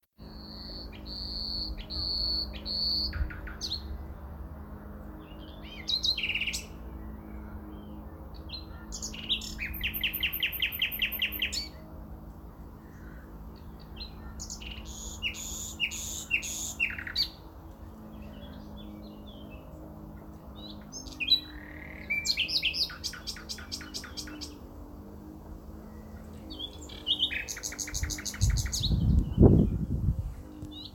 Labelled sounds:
Common Nightingale (Luscinia megarhynchos)
- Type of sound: song
- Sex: male
- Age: adult
- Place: Region Hannover (near Laatzen), Niedersachsen, Germany
- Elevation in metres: 70
- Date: 2020-05-05 17:30
- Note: Bird singing in a bush at a municipal park. Record not edited